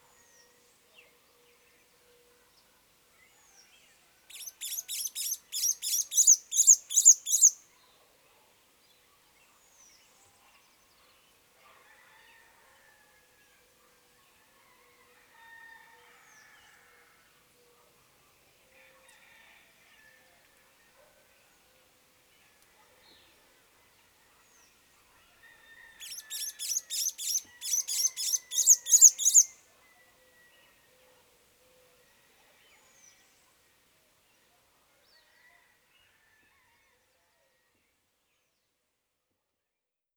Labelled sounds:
Lesser Antillean Bullfinch (Loxigilla noctis)
- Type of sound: song